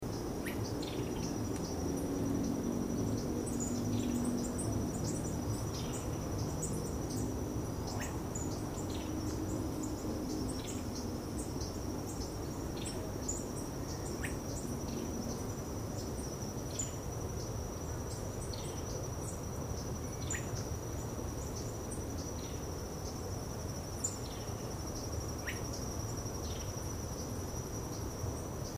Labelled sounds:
Summer Tanager (Piranga rubra)
- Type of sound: motor
- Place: Parque Ecológico La Campana, Villa de Álvarez, Villa de Álvarez Municipality, Colima, Mexico
- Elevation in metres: 550
- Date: 2021-11-06 18:00